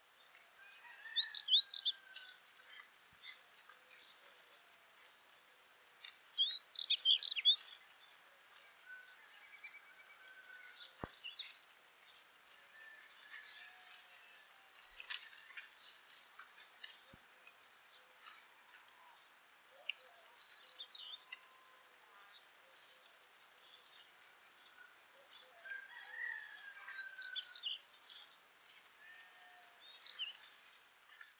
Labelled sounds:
Spectacled Warbler (Curruca conspicillata)
- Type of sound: song
- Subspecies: orbitalis
- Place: Tarrafal, Santiago, Cape Verde
- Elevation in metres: 10
- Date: 2018-03-09 07:30